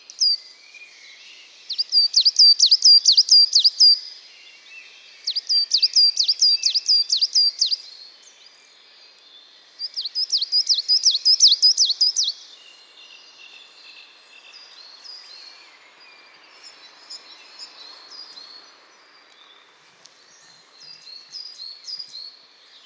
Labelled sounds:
Coal Tit (Periparus ater)
- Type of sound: call, song
- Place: Ville-d'Avray, Hauts-de-Seine, Île-de-France, France
- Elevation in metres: 130
- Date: 2020-03-20 06:30